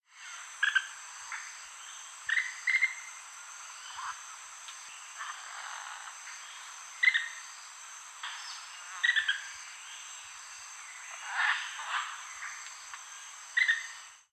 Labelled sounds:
Flammulated Bamboo Tyrant (Hemitriccus flammulatus)
- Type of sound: song
- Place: Amazon Manu Lodge, Madre de Dios, Peru
- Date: 2009-07-23 09:00
- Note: ID certainty 100%. (Archiv. tape 543 side A track 148 seq. A)